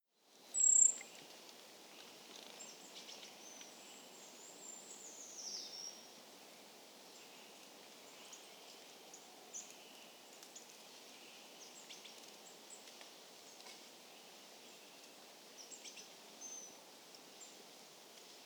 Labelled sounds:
Eurasian Treecreeper (Certhia familiaris)
- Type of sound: call
- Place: Roquefixade, Ariège, Occitanie, France
- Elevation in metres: 850
- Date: 2020-02-02 11:30
- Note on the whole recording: Same bird as XC528174 and XC528175.. High-pass filtered (1250Hz, 6dB)